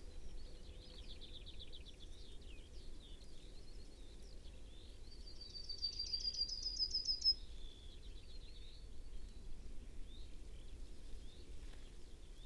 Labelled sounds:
Yellowhammer (Emberiza citrinella)
- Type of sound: song